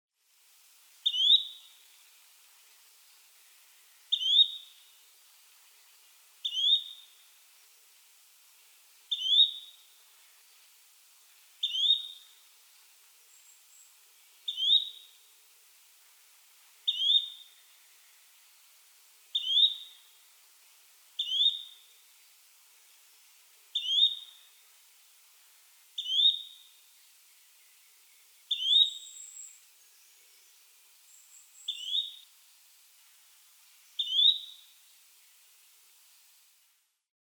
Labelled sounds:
Yellow-bellied Flycatcher (Empidonax flaviventris)
- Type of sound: call
- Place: Cutler Coast Unit Preserve, Cutler, Washington County, Maine, United States
- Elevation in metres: 30
- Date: 2012-05-21 17:36
- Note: from trail through spruce bog